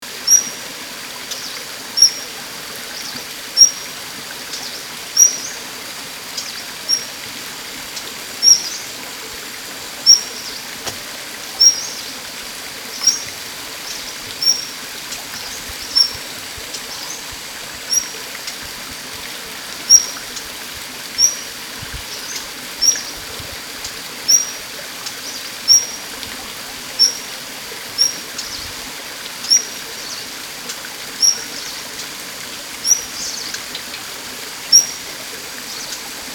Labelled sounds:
Indian Blue Robin (Larvivora brunnea)
- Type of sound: call
- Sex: male
- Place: Matheran, Raigad, Maharashtra, India
- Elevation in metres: 550
- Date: 2014-12-14 10:02